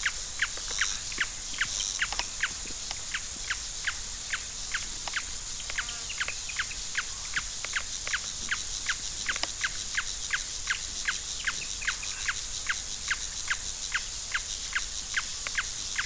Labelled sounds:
Black-bellied Antwren (Formicivora melanogaster)